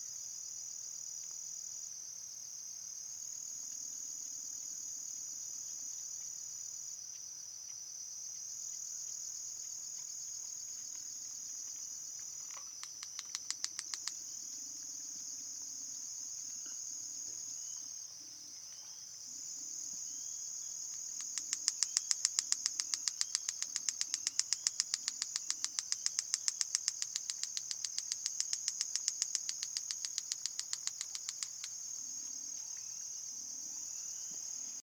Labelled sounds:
Wren-like Rushbird (Phleocryptes melanops)
- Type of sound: song